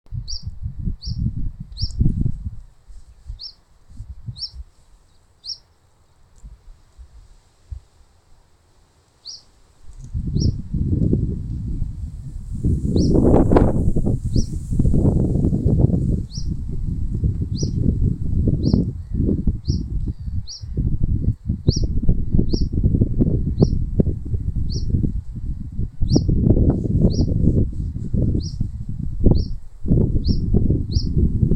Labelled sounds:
Common Chiffchaff (Phylloscopus collybita)
- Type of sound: call
- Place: Risskov, Aarhus Municipality, Central Denmark Region, Denmark
- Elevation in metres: 0
- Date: 2024-04-16 19:30
- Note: Heard the unfamiliar call in a bunch of low trees and decided to record it, after a while what seemed to be a chiffchaff appeared, but it made no sound in the period it was visible